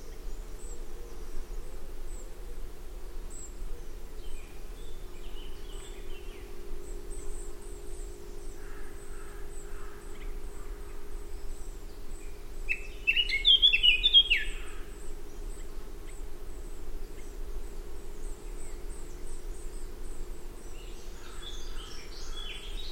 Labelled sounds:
Eurasian Blackcap (Sylvia atricapilla)
- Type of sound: song